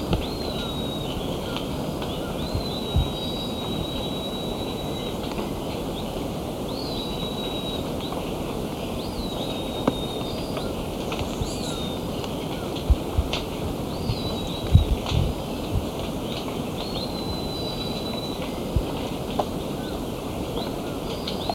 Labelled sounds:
Sickle-winged Guan (Chamaepetes goudotii)
- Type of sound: call